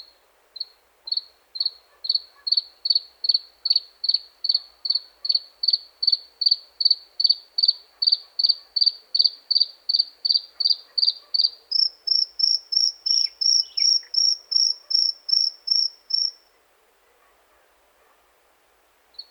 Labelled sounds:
Bluethroat (Luscinia svecica)
- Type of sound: song